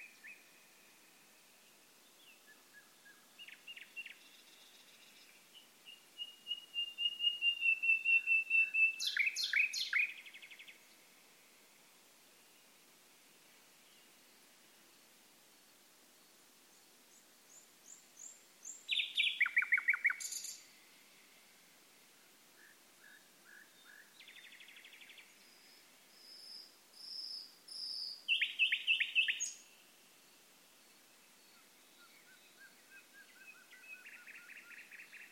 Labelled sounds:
Common Nightingale (Luscinia megarhynchos)
- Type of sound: song